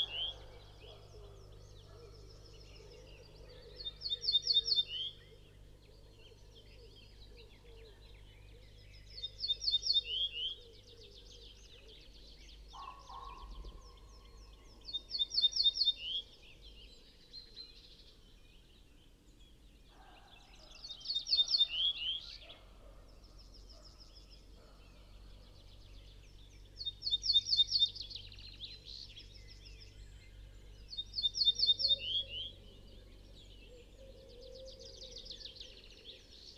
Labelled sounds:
Ortolan Bunting (Emberiza hortulana)
- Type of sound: song